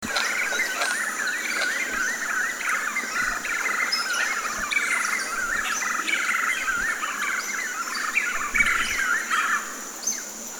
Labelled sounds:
Black-fronted Nunbird (Monasa nigrifrons)
- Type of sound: song
- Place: Purus River, Boca do Acre, State of Amazonas, Brazil
- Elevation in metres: 150
- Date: 2016-05-19 06:00
- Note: FCF01715 - Fonoteca Casa da Floresta